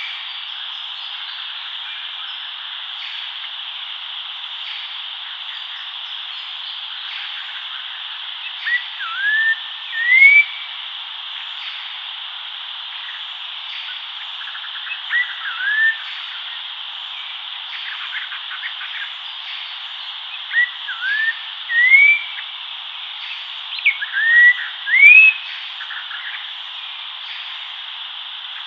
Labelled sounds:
Tanzanian Illadopsis (Illadopsis distans)